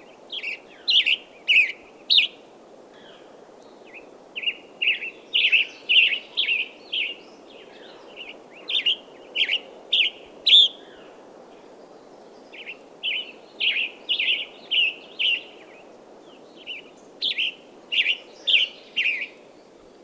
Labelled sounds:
Western Tanager (Piranga ludoviciana)
- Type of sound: song